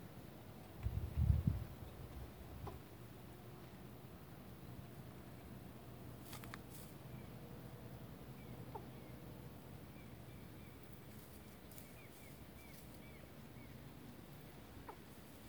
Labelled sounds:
Lesser Roadrunner (Geococcyx velox)